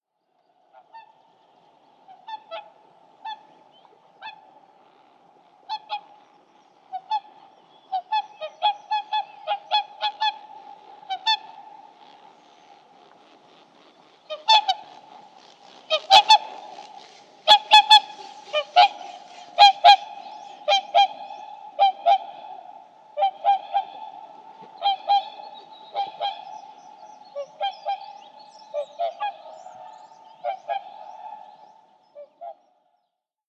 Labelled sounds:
Whooper Swan (Cygnus cygnus)
- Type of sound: flight call
- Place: Umeå stad, Västerbottens län, Sweden
- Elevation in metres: 10
- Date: 2021-05-09 08:00